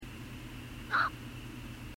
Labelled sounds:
Black-crowned Night Heron (Nycticorax nycticorax)
- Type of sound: nocturnal flight call
- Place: United States Caroline New York Nocturnal Flight Call Recording Station, United States
- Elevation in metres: 400
- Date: 2012-05-01